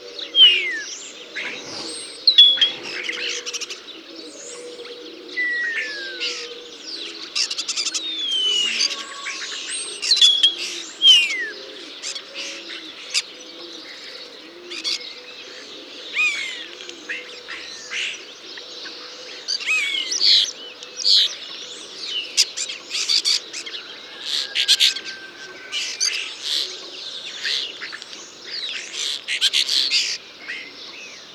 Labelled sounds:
Spotless Starling (Sturnus unicolor)
- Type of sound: song